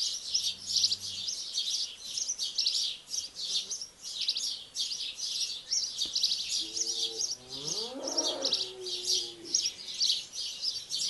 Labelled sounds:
House Sparrow (Passer domesticus)